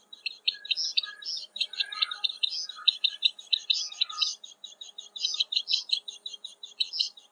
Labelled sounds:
Zitting Cisticola (Cisticola juncidis)
- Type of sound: alarm call, call
- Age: adult
- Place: Dankuni bil, Howrah, West Bengal, India
- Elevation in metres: 0
- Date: 2020-04-06 16:00